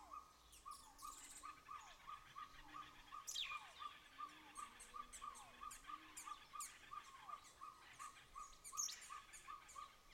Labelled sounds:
Costa Rican Pygmy Owl (Glaucidium costaricanum)
- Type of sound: call